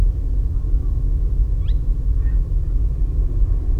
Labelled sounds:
Spotted Crake (Porzana porzana)
- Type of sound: nocturnal flight call
- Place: Devesa de L'Albufera, Valencia, Spain
- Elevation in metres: 0
- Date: 2022-03-05 01:30